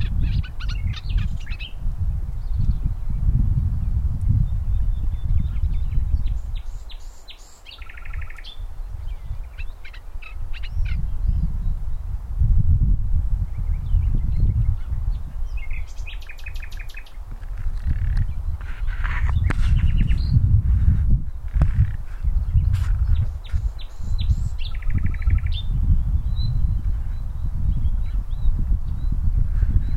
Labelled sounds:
Eurasian Reed Warbler (Acrocephalus scirpaceus)
- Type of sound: song